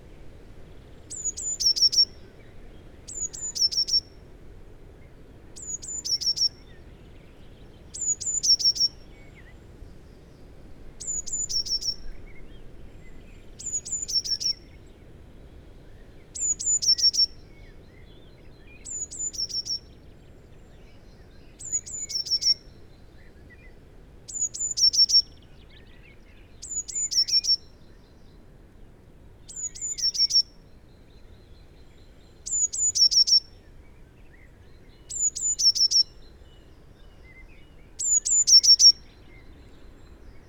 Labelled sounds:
Eurasian Blue Tit (Cyanistes caeruleus)
- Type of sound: song